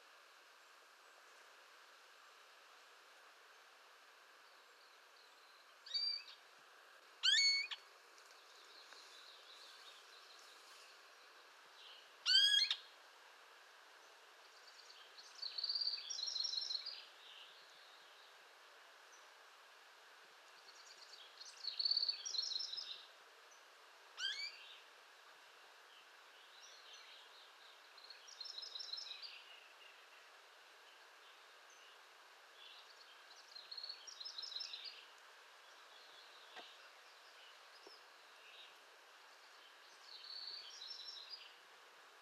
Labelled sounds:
Eared Quetzal (Euptilotis neoxenus)